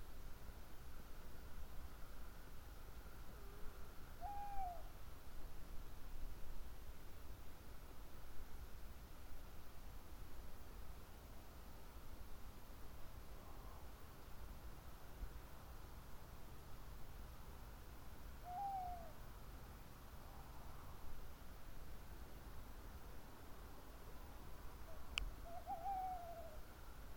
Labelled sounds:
Tawny Owl (Strix aluco)
- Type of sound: song